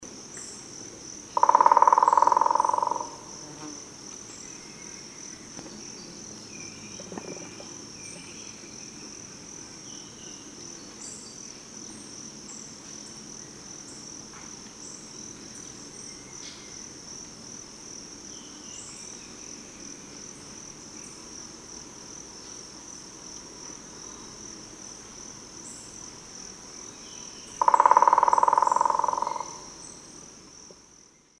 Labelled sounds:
Lineated Woodpecker (Dryocopus lineatus)
- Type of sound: drumming
- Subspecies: erythrops
- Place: Caraguatatuba, SP. Rio Mococa, Brazil
- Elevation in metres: 10
- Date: 2002-06-11 14:43
- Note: Coastal white sand forest. Not seen. 90% certain of ID